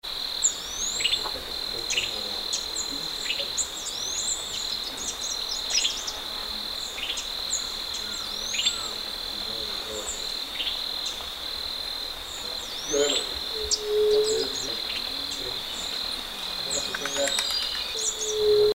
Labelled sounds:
Azure-rumped Tanager (Poecilostreptus cabanisi)
- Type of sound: song
- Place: Finca Las Nubes, bridge over river gulley, Guatemala
- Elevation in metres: 1200
- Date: 2013-03-07 11:30
- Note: Singing from the canopy just past the bridge, sitting on a vine hanging from the canopy